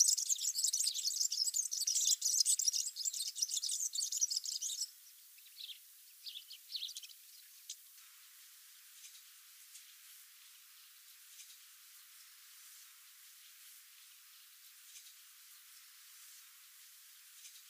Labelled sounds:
European Serin (Serinus serinus)
- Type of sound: song